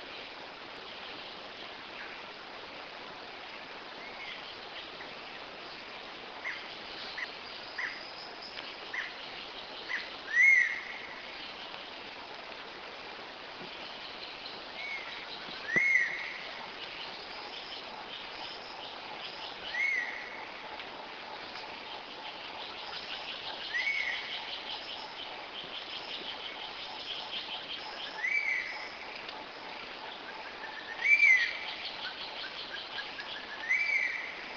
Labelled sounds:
Black Hawk-Eagle (Spizaetus tyrannus)
- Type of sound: song